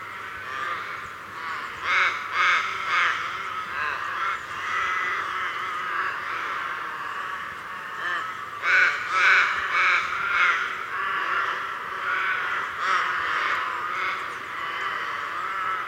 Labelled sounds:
Forest Raven (Corvus tasmanicus)
- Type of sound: call